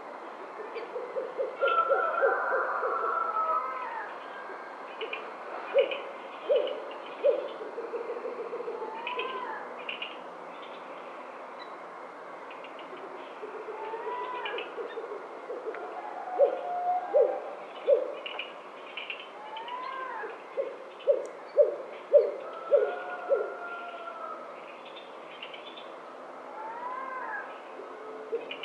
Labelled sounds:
Mottled Owl (Strix virgata)